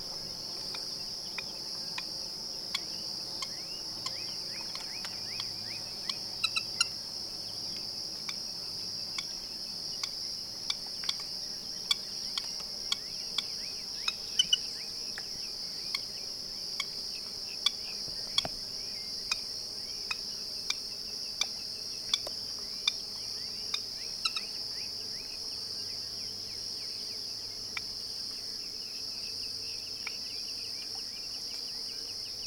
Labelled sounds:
Purple Gallinule (Porphyrio martinica)